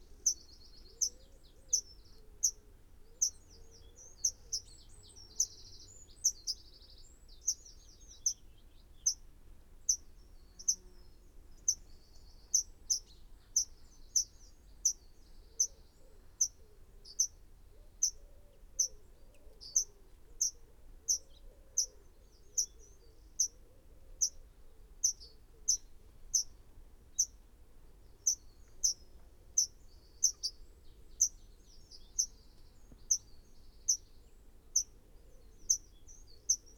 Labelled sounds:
Yellowhammer (Emberiza citrinella)
- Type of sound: call